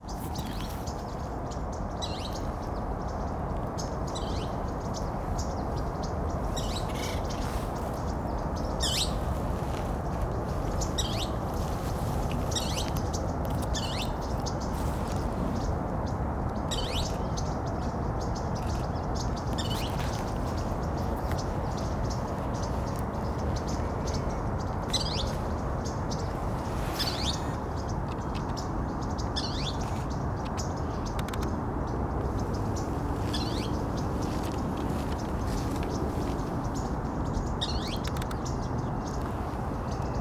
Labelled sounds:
Thick-billed Kingbird (Tyrannus crassirostris)
- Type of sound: call
- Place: Griffith Park (near Los Angeles), Los Angeles County, California, United States
- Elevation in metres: 160
- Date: 2024-01-05 07:30